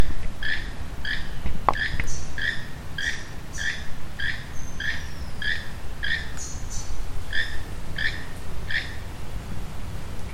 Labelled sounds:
Keel-billed Toucan (Ramphastos sulfuratus)
- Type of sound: call
- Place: Monteverde, Provincia de Puntarenas, Costa Rica
- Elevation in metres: 1400
- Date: 2017-11-22 06:30